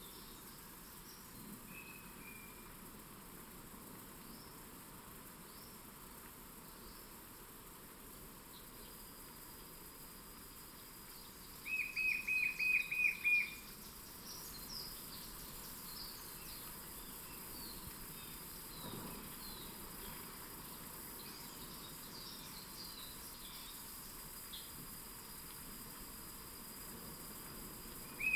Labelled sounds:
White-shouldered Fire-eye (Pyriglena leucoptera)
- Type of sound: song